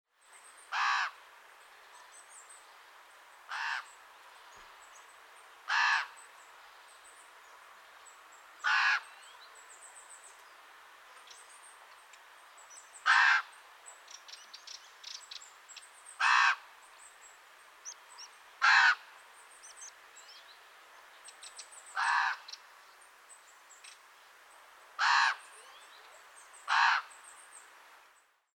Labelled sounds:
Northern Raven (Corvus corax)
- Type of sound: call
- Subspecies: varius
- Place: Akureyri, Northeastern Region, Iceland
- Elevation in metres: 160
- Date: 2017-08-08 09:30
- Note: Same as XC383526